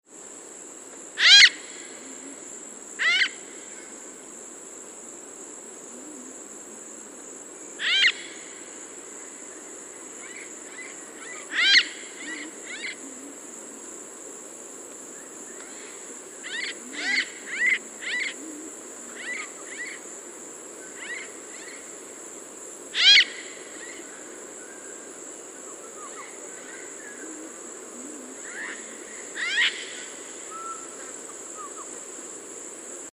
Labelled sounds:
Eclectus Parrot (Eclectus roratus)
- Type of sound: call
- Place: Batanta Island, Papua Barat, Indonesia
- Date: 2009-07-24